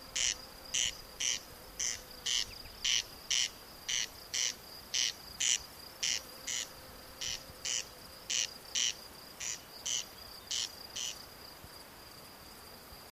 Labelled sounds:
Corn Crake (Crex crex)
- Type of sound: song